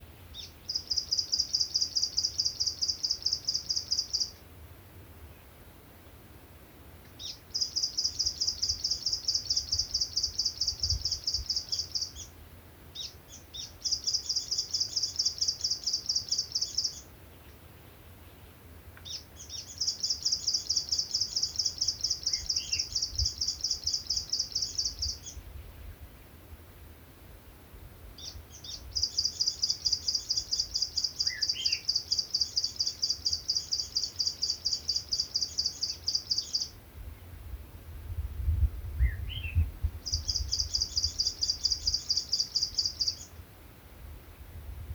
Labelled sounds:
Chapin's Apalis (Apalis chapini)
- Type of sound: song
- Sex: female, male
- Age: adult
- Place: Mipande, Kilolo, Iringa Region, Tanzania
- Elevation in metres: 2000
- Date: 2021-08-20 11:30